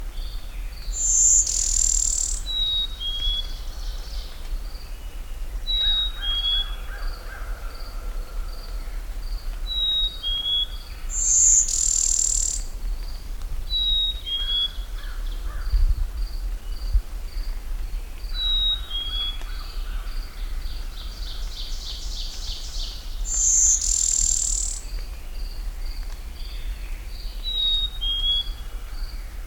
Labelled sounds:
Blue-winged Warbler (Vermivora cyanoptera)
- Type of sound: song
- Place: Michigan, Port Huron SGA, United States
- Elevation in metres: 250
- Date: 2008-06-15